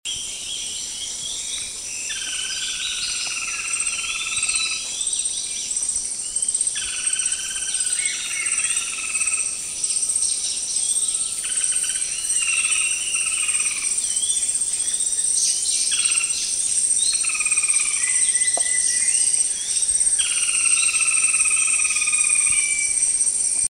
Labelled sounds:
Olive-backed Foliage-gleaner (Automolus infuscatus)
- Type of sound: song
- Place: Explorama Lodge, Loreto, Peru
- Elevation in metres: 100
- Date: 2008-11-24 08:00